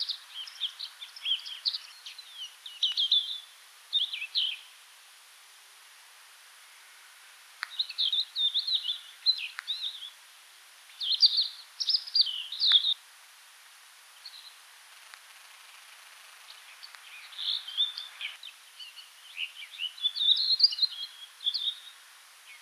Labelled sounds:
Crested Lark (Galerida cristata)